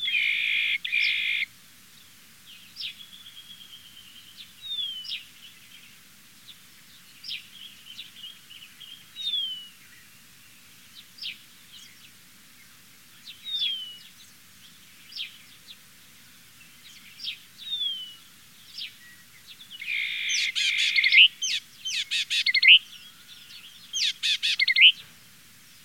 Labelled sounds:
Northern Fiscal (Lanius humeralis)